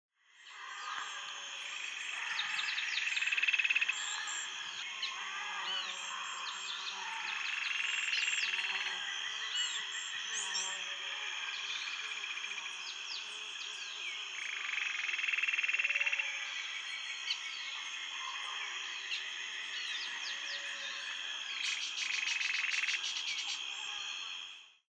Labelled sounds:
Guianan Streaked Antwren (Myrmotherula surinamensis)
- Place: Mozeskreek area, W Suriname, Suriname
- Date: 2013-03-14